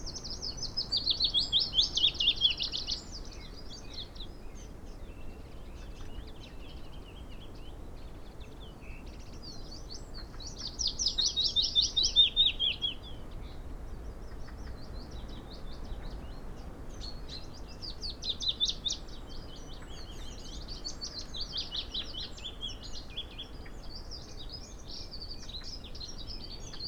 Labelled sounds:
Willow Warbler (Phylloscopus trochilus)
- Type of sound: song